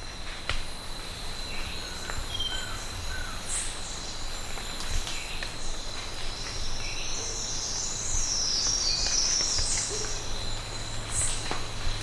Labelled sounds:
Three-striped Warbler (Basileuterus tristriatus)
- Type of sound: song